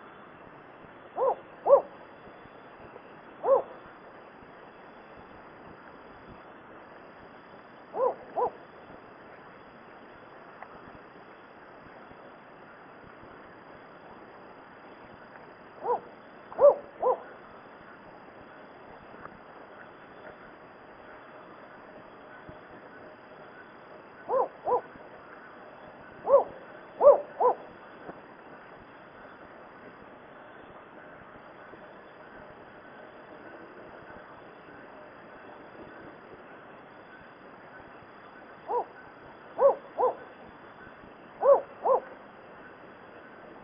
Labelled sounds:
Long-tailed Potoo (Nyctibius aethereus)
- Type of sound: song
- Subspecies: longicaudatus
- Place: Jardim da Amazônia, Brazil
- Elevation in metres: 300
- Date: 2013-09-14 20:00
- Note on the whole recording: Two song types, natural progression. File edited to remove egregious handling noise, Audacity Low Pass filter and Noise Removal. Olympus LS-11 and Sennheiser ME67. Bird on nest about 120 meter away, but this bird came in from opposite direction of nest, which on the next morning had an adult on a small downy chick